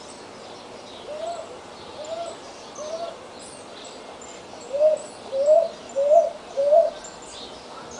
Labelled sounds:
Picui Ground Dove (Columbina picui)
- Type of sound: song
- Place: Sitio Tomio, Salete, Santa Catarina State, Brazil
- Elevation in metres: 460
- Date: 2011-07-27 11:33